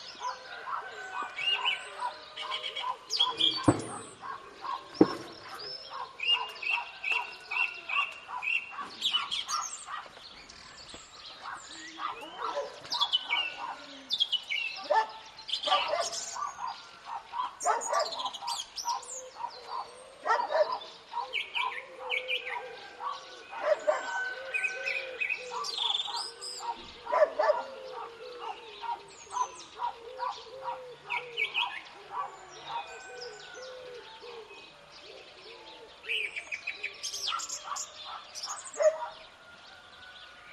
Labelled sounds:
Song Thrush (Turdus philomelos)
- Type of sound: song